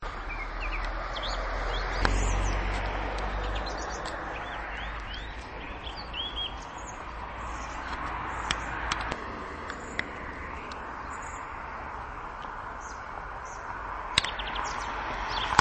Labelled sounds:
Song Thrush (Turdus philomelos)
- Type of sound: song
- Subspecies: philomelos
- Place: Gmina Kęty (near Kęty), Powiat oświęcimski, Małopolskie, Poland
- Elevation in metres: 280
- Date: 2021-05-29 17:50